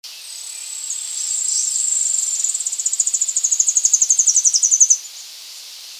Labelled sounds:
Buff-barred Warbler (Phylloscopus pulcher)
- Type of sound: song
- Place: Singhalila NP, Darjeeling, India
- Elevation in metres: 3500
- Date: 2009-05-06